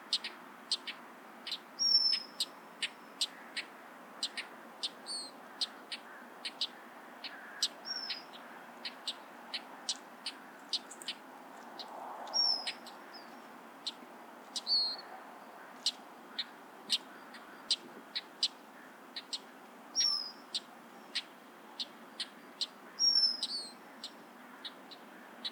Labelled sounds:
Brewer's Blackbird (Euphagus cyanocephalus)
- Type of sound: call